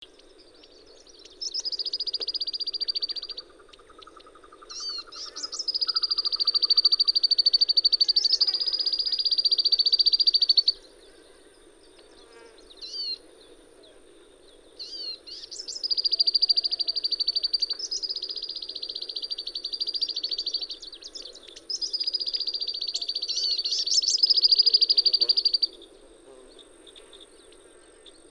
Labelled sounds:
Malagasy Green Sunbird (Cinnyris notatus)
- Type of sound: song
- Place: Vohibinany, Toamasina, Madagascar
- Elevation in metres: 30
- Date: 2010-11-25 08:30